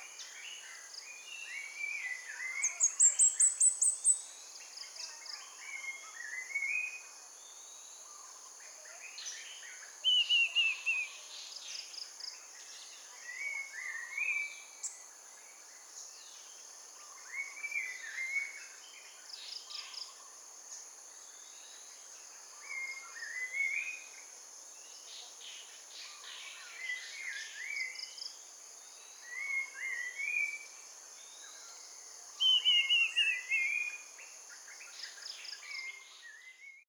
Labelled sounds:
Little Bronze Cuckoo (Chrysococcyx minutillus)
- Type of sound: song